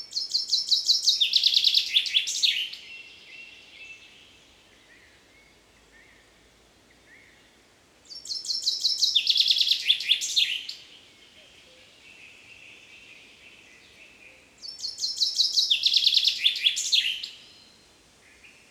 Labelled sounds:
Common Chaffinch (Fringilla coelebs)
- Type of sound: song